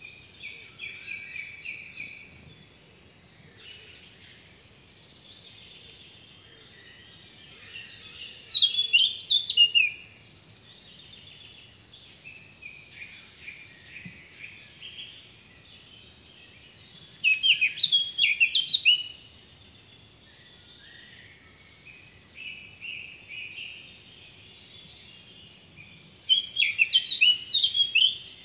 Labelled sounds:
Eurasian Blackcap (Sylvia atricapilla)
- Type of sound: song